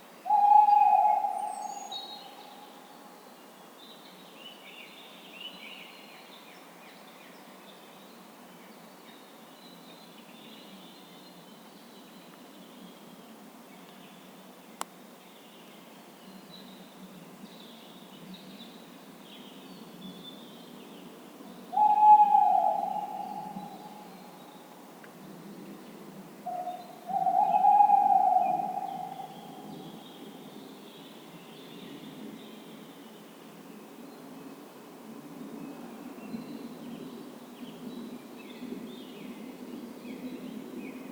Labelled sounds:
Tawny Owl (Strix aluco)
- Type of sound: song